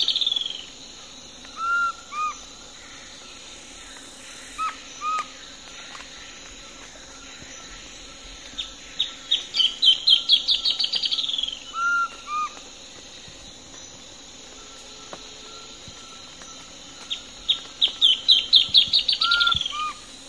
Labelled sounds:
Large-headed Flatbill (Ramphotrigon megacephalum)
- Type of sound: call